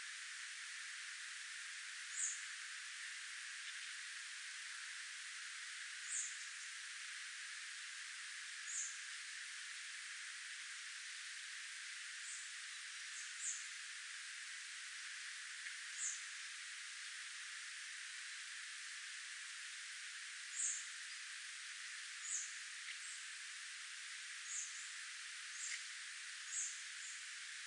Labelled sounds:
Hawfinch (Coccothraustes coccothraustes)
- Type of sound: call